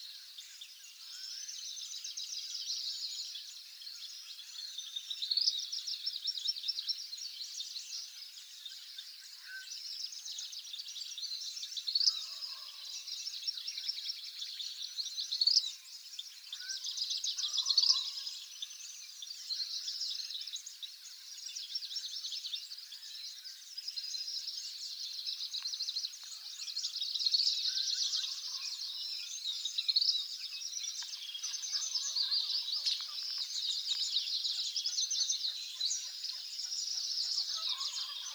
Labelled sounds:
Vermilion Flycatcher (Pyrocephalus obscurus)
- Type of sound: dawn song